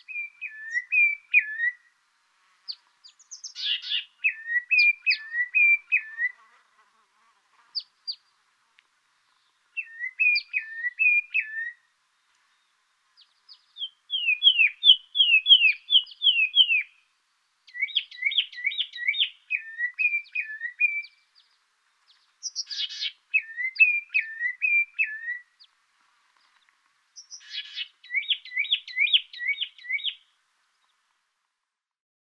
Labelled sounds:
Grey Tit (Melaniparus afer)